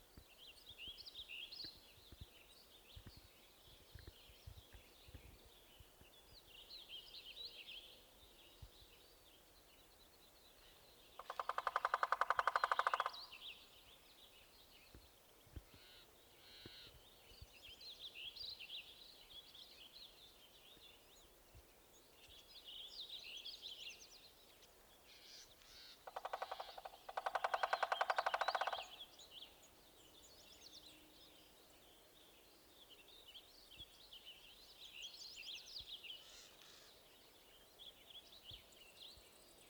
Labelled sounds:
American Three-toed Woodpecker (Picoides dorsalis)
- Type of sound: drumming
- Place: Mt. Haggin WMA - German Gulch access, Silver Bow County, Montana, United States
- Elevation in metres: 1700
- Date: 2013-06-17 06:58
- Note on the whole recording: Natural drumming on a telephone pole by a female bird. Recording not modified